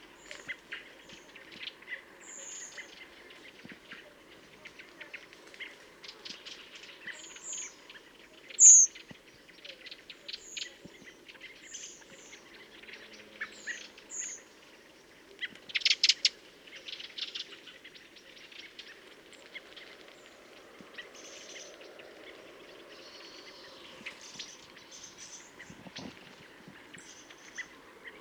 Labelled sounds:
Redwing (Turdus iliacus)
- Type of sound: flight call